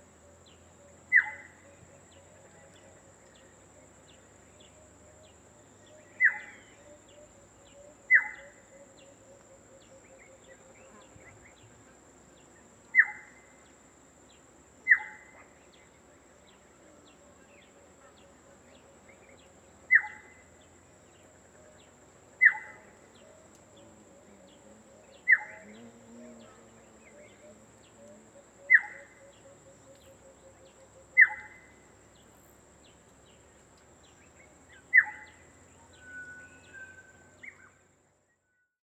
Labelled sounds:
Black-headed Oriole (Oriolus larvatus)
- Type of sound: call